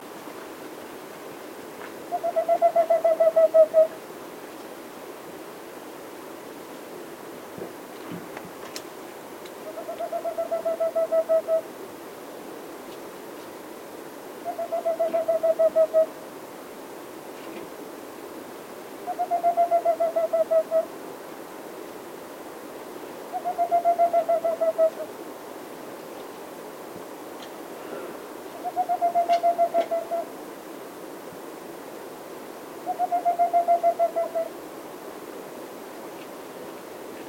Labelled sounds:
Whiskered Screech Owl (Megascops trichopsis)
- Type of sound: call
- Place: Pinery Canyon upper campground, Coronado National Forest, Cochise County, Arizona, United States
- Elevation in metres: 2100
- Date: 2011-11-09 18:59
- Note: Recorded at a range of less than 10 meters. Habitat: mixed coniferous-oak-juniper forest. Equipment: Olympus LS-10, Telinga 22 inch dish, Sennheiser ME62 microphone. Modifications to the file: cropped